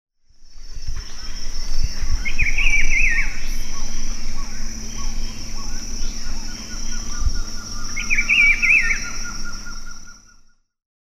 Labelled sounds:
Rufous-browed Peppershrike (Cyclarhis gujanensis)
- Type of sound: song
- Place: Xapuri, Acre, Brazil
- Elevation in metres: 220
- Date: 2013-06-23 06:30